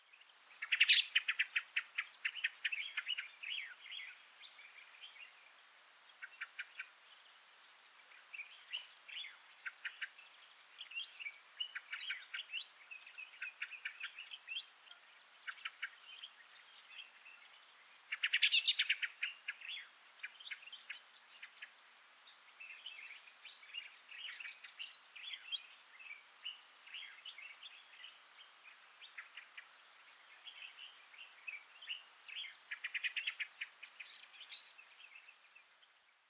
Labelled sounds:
Common Blackbird (Turdus merula)
- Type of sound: call
- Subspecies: mauritanicus
- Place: Tighanimine, Agadir-Ida-Ou Tanane, Souss Massa, Morocco
- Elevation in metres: 180
- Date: 2018-10-16 08:30